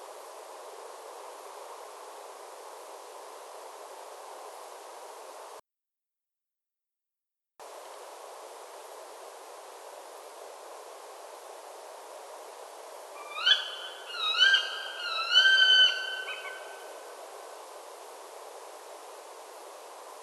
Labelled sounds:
Tawny Owl (Strix aluco)
- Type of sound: call